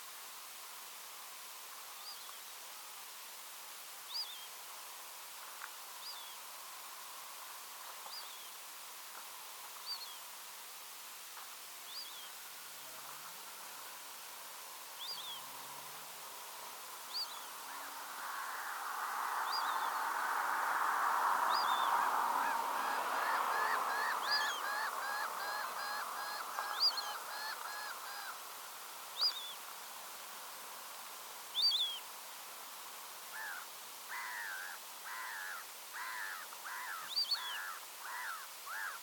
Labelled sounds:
Caspian Tern (Hydroprogne caspia)
- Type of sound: nocturnal flight call
- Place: Delta de l'Ebre, Tarragona, Catalonia, Spain
- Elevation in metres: 0
- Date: 2021-09-21 02:35